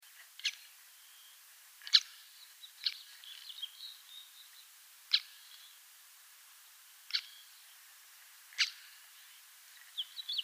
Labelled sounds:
California Thrasher (Toxostoma redivivum)
- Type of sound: call
- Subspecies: redivivum
- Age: adult
- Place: Mike's Sky Rancho, Sierra San Pedro Martir, Baja California, Mexico
- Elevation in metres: 1200
- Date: 2021-05-18 15:53
- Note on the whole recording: calling from Adenostoma chaparral, another one off to the side; not seen